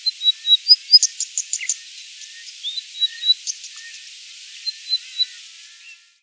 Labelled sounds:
Cloud Cisticola (Cisticola textrix)
- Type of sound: call
- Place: JB Marks Local Municipality, Southern DC, North West, South Africa
- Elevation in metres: 1500
- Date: 2019-10-25 09:00